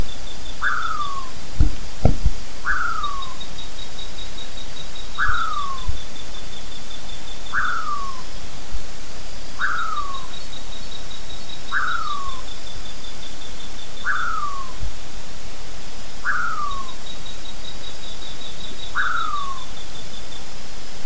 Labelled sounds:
Ocellated Poorwill (Nyctiphrynus ocellatus)
- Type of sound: song
- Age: adult
- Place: Queluz, State of São Paulo, Brazil
- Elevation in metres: 500
- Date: 2021-09-23 18:26